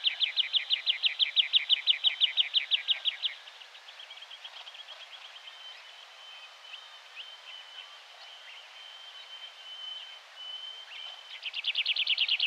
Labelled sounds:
White-winged Triller (Lalage tricolor)
- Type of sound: song